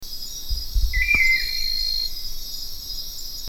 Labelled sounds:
Solomons Frogmouth (Rigidipenna inexpectata)
- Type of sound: call, song?
- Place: Isabel Island - c.250m w of Tiratonga village, Solomon Islands
- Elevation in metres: 520
- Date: 2015-09-21 20:21